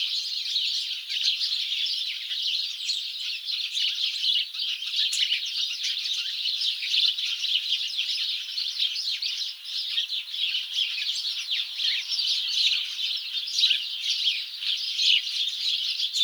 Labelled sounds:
House Sparrow (Passer domesticus)